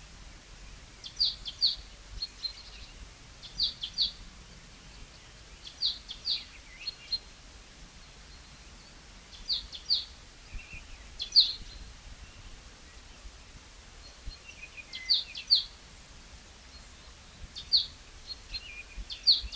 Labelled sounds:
Great Tit (Parus major)
- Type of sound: subsong